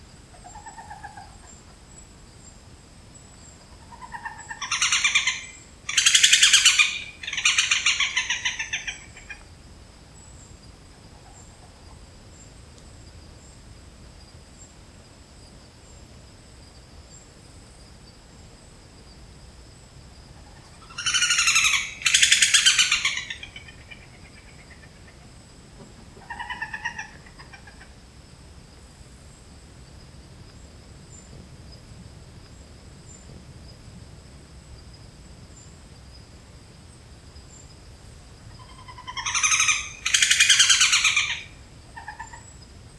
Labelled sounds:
Australian Masked Owl (Tyto novaehollandiae)
- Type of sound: song
- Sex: male
- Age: adult
- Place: Cockwhy, City of Shoalhaven, New South Wales, Australia
- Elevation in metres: 40
- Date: 2023-01-27 23:30
- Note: Male doing crackle call. Female masked-owl was also present, but was not vocal in this recording. Cloudy overcast night, coolish-warm. Very little wind